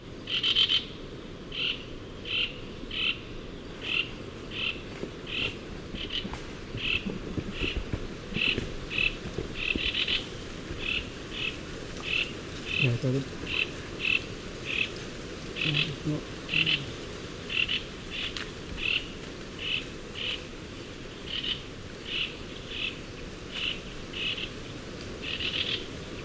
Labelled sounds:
Blue Vanga (Cyanolanius madagascarinus)
- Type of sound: call
- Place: Mantadia trail, Mantadia NP, Toamasina Prov., Madagascar
- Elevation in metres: 950
- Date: 2017-11-05 09:30